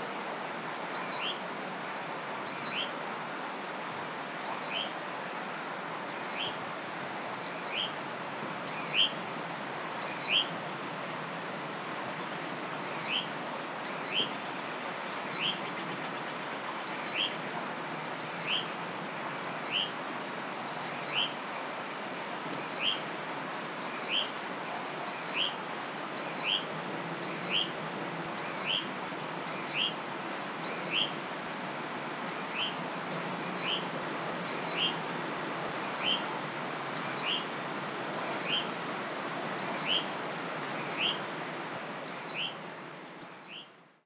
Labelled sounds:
Hutton's Vireo (Vireo huttoni)
- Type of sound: call